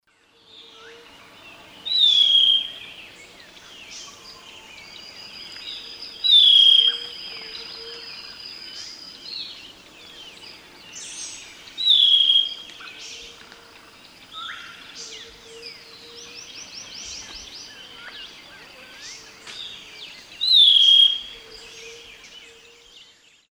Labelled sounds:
Plumbeous-backed Thrush (Turdus reevei)
- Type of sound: call
- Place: Loja: Macará-Zapotillo road, Ecuador
- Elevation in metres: 425